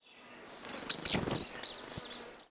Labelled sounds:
Mauritius Fody (Foudia rubra)
- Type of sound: call
- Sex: female
- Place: Black River Gorges National Park, Savanne District, Mauritius
- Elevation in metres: 700
- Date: 2017-10-03 11:50